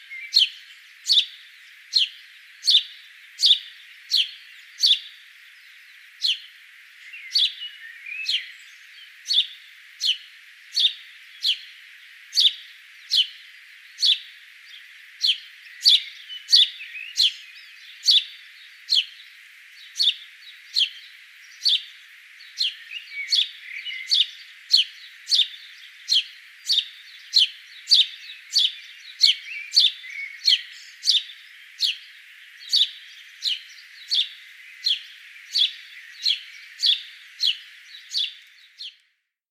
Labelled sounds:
House Sparrow (Passer domesticus)